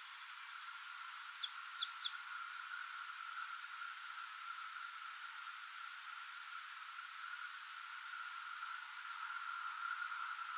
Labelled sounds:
Goldcrest (Regulus regulus)